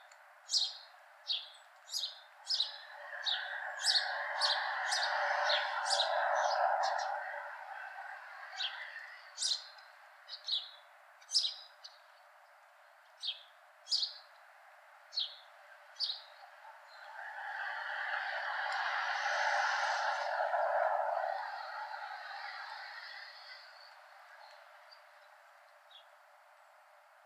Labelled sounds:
Eurasian Tree Sparrow (Passer montanus)